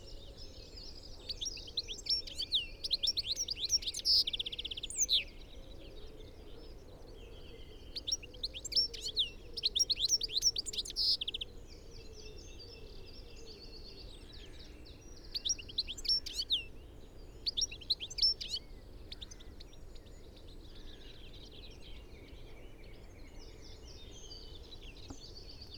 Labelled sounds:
European Goldfinch (Carduelis carduelis)
- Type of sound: song